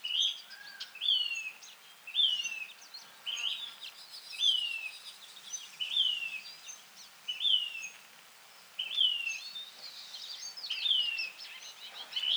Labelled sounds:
Say's Phoebe (Sayornis saya)
- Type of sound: song